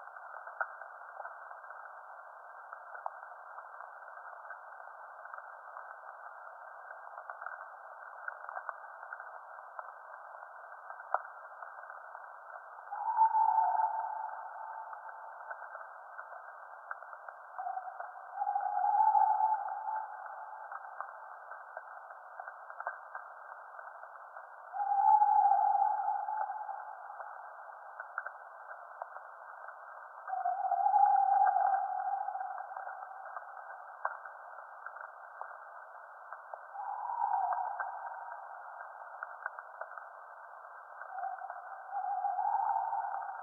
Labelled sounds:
Tawny Owl (Strix aluco)
- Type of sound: song